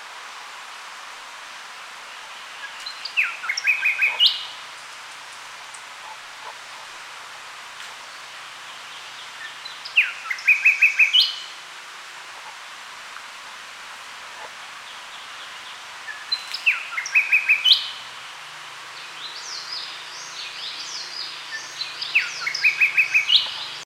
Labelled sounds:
Sinaloa Wren (Thryophilus sinaloa)
- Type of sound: song